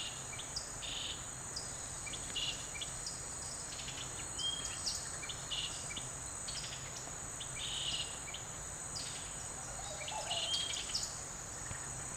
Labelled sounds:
Olive-backed Euphonia (Euphonia gouldi)